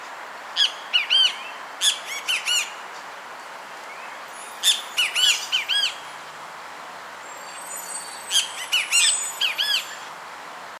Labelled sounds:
Great Kiskadee (Pitangus sulphuratus)
- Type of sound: call
- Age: adult
- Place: Harlingen, Cameron County, Texas, United States
- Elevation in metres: 10
- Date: 2019-11-11 07:21
- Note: The songs of two dueling Great Kiskadees near the Best Western hotel